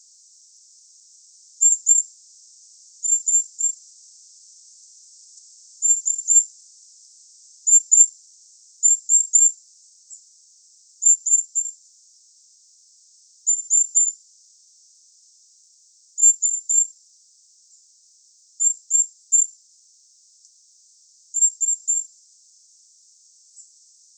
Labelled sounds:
Common Firecrest (Regulus ignicapilla)
- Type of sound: contact call